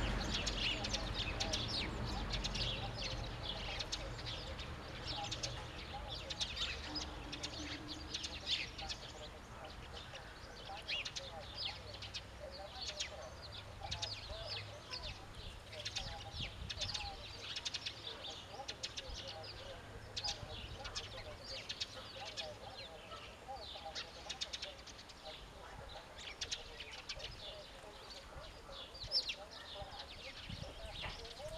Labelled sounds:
Eurasian Tree Sparrow (Passer montanus)